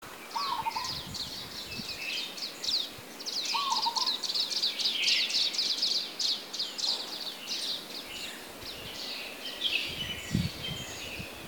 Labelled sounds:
Mauritius Grey White-eye (Zosterops mauritianus)
- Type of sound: call
- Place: Port Louis, Port Louis, Port Louis, Mauritius
- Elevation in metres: 280
- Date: 2014-10-17 08:00